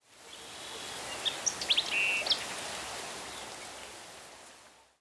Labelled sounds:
White-eyed Vireo (Vireo griseus)
- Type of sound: song
- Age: adult
- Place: Salineno Wildlife Preserve, Starr County, Texas, United States
- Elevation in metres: 60
- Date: 2022-02-22 11:13
- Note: natural vocalization from a thorny shrub